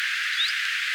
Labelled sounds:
Common Rosefinch (Carpodacus erythrinus)
- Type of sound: call
- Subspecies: grebnitskii
- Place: Baikal Ringing Station, Tankhoy, Irkutsk, Russian Federation
- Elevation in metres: 440
- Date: 2018-05-19 05:46